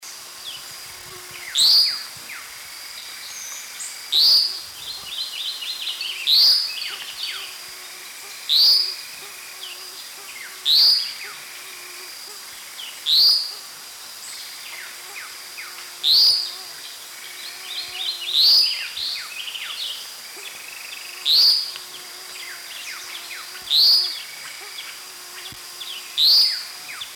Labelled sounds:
Yellow-olive Flatbill (Tolmomyias sulphurescens)
- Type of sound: song
- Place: Ubatuba, SP. Folha Seca, Brazil
- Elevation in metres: 10
- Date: 1995-11-04 07:15